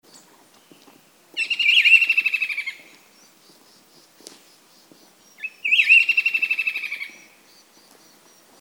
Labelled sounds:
White-whiskered Laughingthrush (Trochalopteron morrisonianum)
- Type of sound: song
- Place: Visitor Center, Nantou County, Taichung City, Taiwan
- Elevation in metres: 2300
- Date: 2010-11-20 10:18
- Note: Recorded by SONY PCM M10